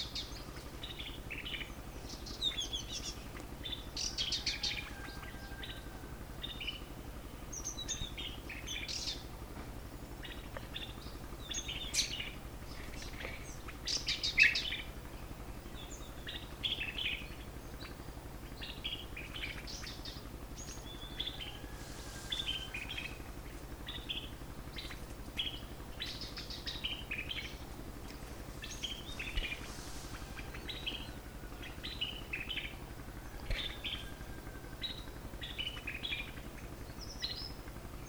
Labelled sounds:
Common Bulbul (Pycnonotus barbatus)